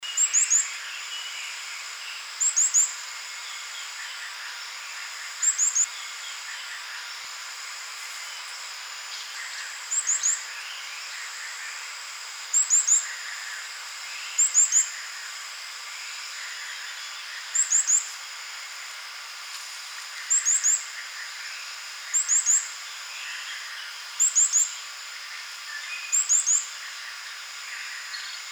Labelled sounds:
Chestnut-bellied Tit (Sittiparus castaneoventris)
- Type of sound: song
- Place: Heping District, Taichung City, Taiwan
- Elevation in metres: 800
- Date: 2014-05-08 12:44
- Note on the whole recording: Same birds as on XC187453, XC187454, XC187692, XC187696, XC187693, XC187695. Sometimes split as Taiwan Varied Tit